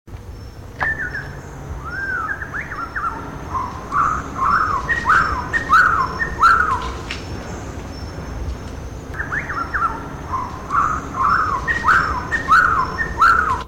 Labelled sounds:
White-crowned Shama (Copsychus stricklandii)
- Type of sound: song
- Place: Borneo Rainforest Lodge, Danum Valley, Sabah, Borneo, Malaysia
- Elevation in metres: 150
- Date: 1996-12-24 10:00